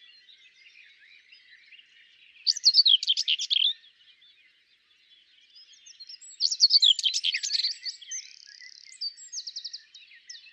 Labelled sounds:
Common Whitethroat (Curruca communis)
- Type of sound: song